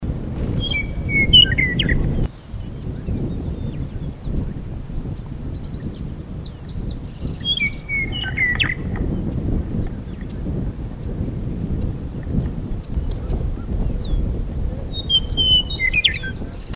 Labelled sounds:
Western Meadowlark (Sturnella neglecta)
- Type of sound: song
- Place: NW Walden, Jackson Co, Colorado, United States
- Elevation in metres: 1500
- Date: 2010-04-19